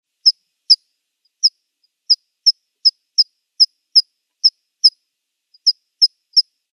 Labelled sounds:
Water Pipit (Anthus spinoletta)
- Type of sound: alarm call
- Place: Cisna, Bieszczady County, Podkarpackie Voivodeship, Poland
- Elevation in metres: 1200
- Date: 2013-06-02 16:00